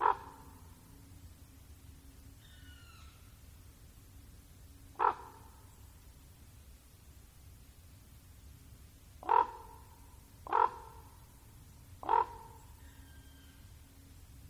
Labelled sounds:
Northern Raven (Corvus corax)
- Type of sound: call